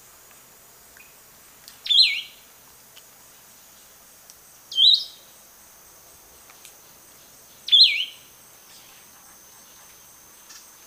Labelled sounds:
Blue-headed Vireo (Vireo solitarius)